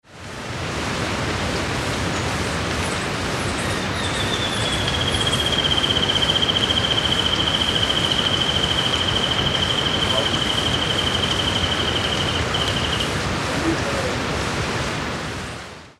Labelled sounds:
Chusquea Tapaculo (Scytalopus parkeri)
- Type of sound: song
- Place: Zamora-Chinchipe: Quebrada Calderón, upper Río Isimanchi, Cordillera Las Lagunillas, Ecuador
- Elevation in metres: 3100
- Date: 1996-02-16 06:19
- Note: Tape ref. CXXIXA 183